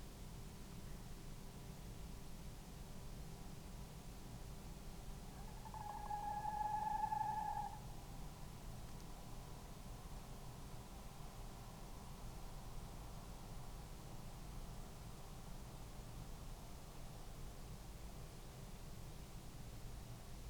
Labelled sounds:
Tawny Owl (Strix aluco)